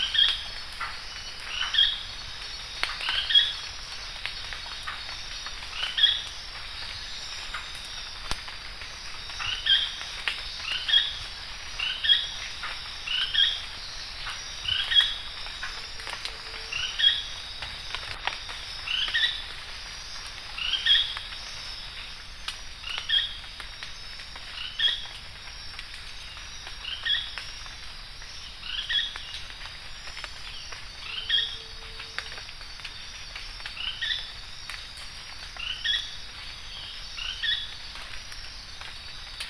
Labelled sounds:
Chestnut-throated Spinetail (Synallaxis cherriei)
- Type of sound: song